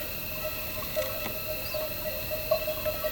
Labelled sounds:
Ortolan Bunting (Emberiza hortulana)
- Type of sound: nocturnal flight call
- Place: Sare, Pyrénées-Atlantiques, Nouvelle-Aquitaine, France
- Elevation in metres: 440
- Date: 2021-09-02 03:23
- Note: "Tslew" call